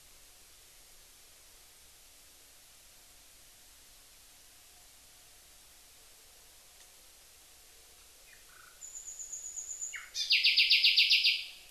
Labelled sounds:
Common Nightingale (Luscinia megarhynchos)
- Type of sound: song